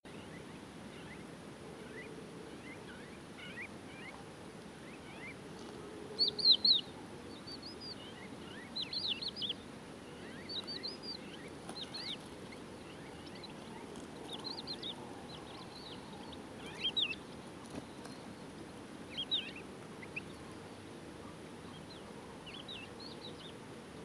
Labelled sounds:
Crested Lark (Galerida cristata)
- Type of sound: call
- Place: Tierra de Trujillo (near La Aldea del Obispo), Cáceres, Extremadura, Spain
- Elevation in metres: 400
- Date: 2019-01-12 8:38